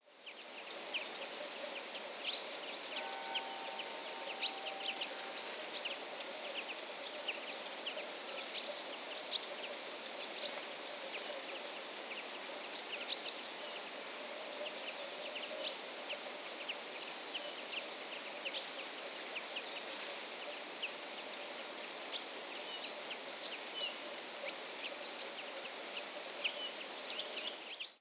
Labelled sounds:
Dunnock (Prunella modularis)
- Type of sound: call
- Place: Saint-Louis-et-Parahou, Aude, Occitanie, France
- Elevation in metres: 900
- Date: 2020-10-31 07:30